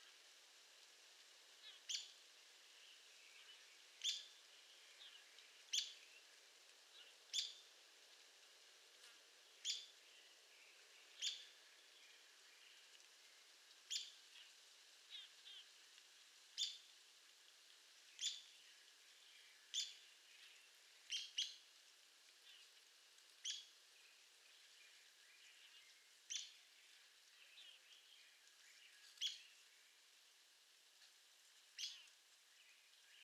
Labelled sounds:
Arizona Woodpecker (Leuconotopicus arizonae)